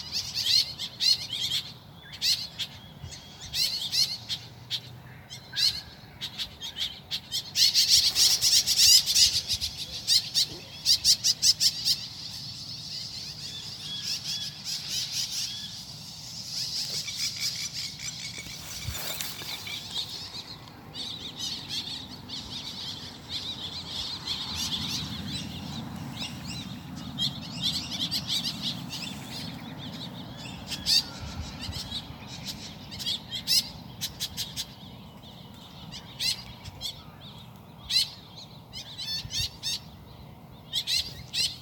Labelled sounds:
White-breasted Woodswallow (Artamus leucorynchus)